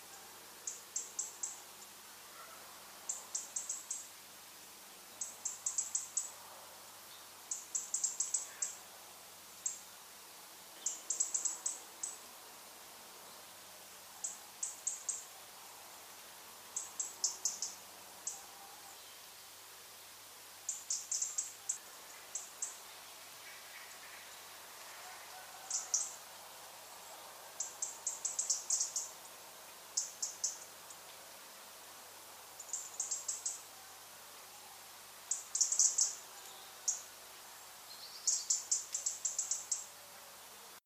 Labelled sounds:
European Robin (Erithacus rubecula)
- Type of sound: call
- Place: Pléhédel, Côtes-d'Armor, Bretagne, France
- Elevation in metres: 100
- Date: 2020-08-18 06:30
- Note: wake up tik call